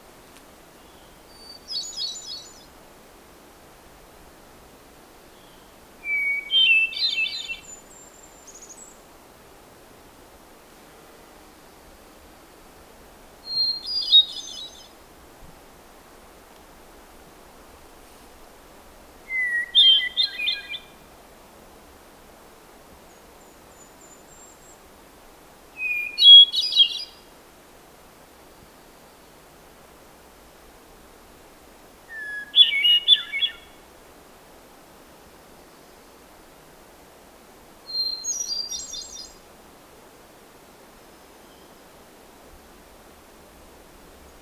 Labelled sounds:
Hermit Thrush (Catharus guttatus)
- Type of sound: song